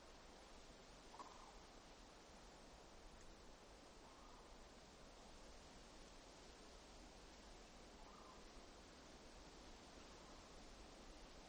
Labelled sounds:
Sandhill Crane (Antigone canadensis)
- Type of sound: call
- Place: Florence Creek Lake, Alaska, United States
- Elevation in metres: 255
- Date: 2018-06-14